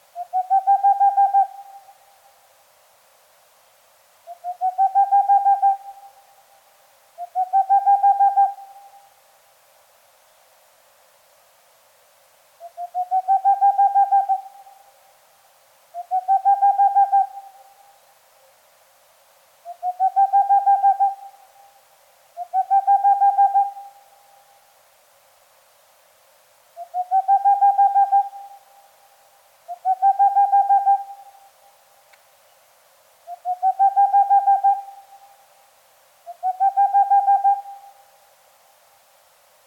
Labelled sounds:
Boreal Owl (Aegolius funereus)
- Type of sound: song